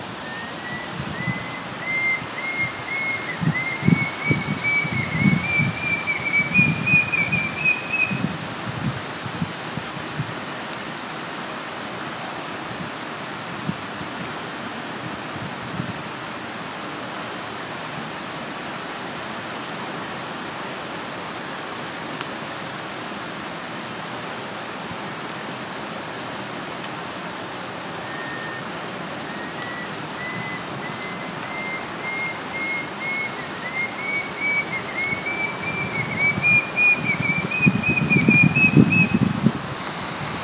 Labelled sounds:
Banded Bay Cuckoo (Cacomantis sonneratii)
- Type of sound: song
- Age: adult
- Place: Ayer Keroh Recreational Forest, Malacca, Malaysia
- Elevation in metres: 50
- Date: 2021-03-02 10:46
- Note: Recording has been amplified. Background noise are wind and running water as the recording was made near a stream